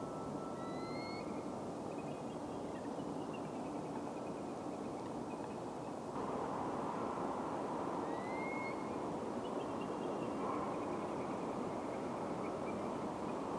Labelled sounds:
Little Grebe (Tachybaptus ruficollis)
- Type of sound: call, song
- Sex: male
- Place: saclay, France
- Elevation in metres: 160
- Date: 2021-03-19 21:00